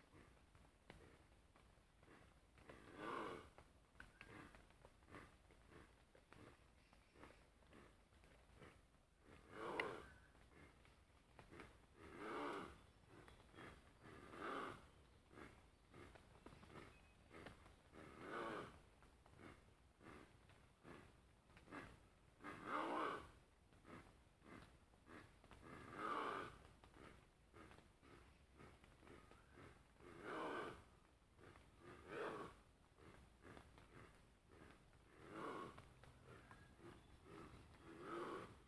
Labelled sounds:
Horned Guan (Oreophasis derbianus)
- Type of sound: alarm call